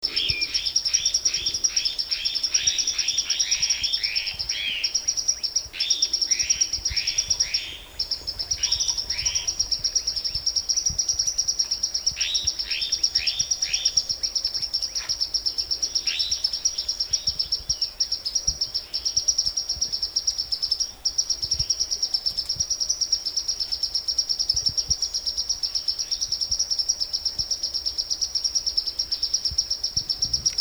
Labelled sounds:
Green-tailed Sunbird (Aethopyga nipalensis)
- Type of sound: song
- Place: Sat Tal, Naini Tal area, Uttarakhand, India
- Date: 2011-01-29
- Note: Slaty-headed Parakeets also calling close-by